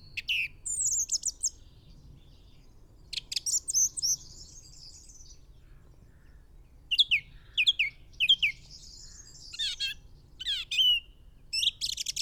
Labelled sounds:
Song Thrush (Turdus philomelos)
- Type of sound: song